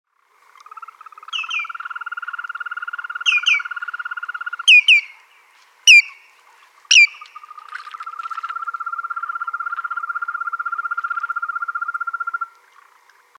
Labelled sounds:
Common Greenshank (Tringa nebularia)
- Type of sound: alarm call, flight call
- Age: adult
- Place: Gmina Baranów (near Baranów), powiat grodziski, Mazowieckie, Poland
- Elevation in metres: 90
- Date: 2022-04-27 23:00